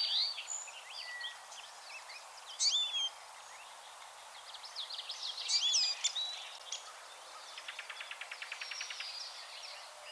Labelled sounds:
Yellow-breasted Chat (Icteria virens)
- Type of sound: song